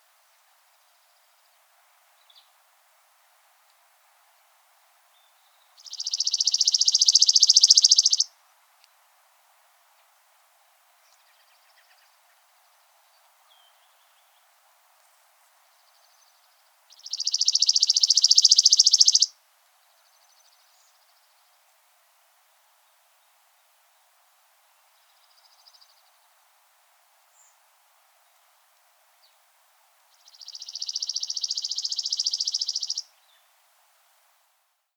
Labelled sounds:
Chipping Sparrow (Spizella passerina)
- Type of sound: song